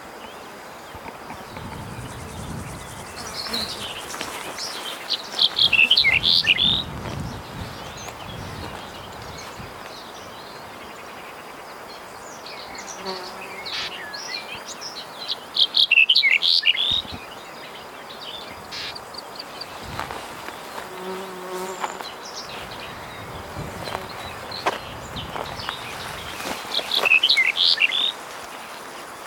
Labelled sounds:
Black-headed Bunting (Emberiza melanocephala)
- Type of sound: song
- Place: Ordubad, Nakhchivan Autonomous Republic, Azerbaijan
- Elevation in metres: 3200
- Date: 2017-06-10 11:33
- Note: Crystallised song from a male